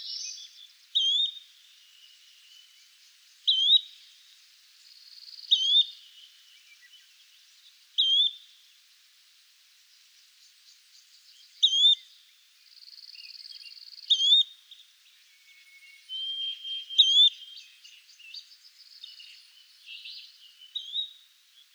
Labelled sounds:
Yellow-bellied Flycatcher (Empidonax flaviventris)
- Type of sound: call